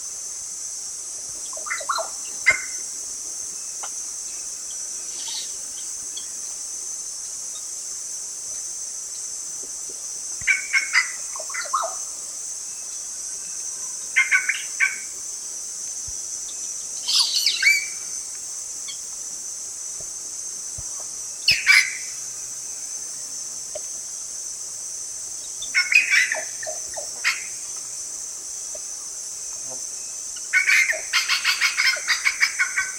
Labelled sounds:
Chestnut-headed Oropendola (Psarocolius wagleri)
- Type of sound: call
- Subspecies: ridgwayi
- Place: Bahia Solano - El Valle road, Colombia
- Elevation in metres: 60
- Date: 2014-03-09